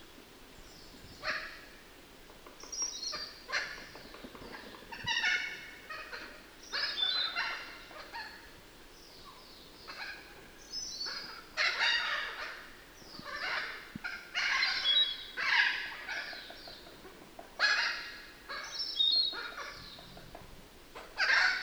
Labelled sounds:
Russet Nightingale-Thrush (Catharus occidentalis)
- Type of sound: song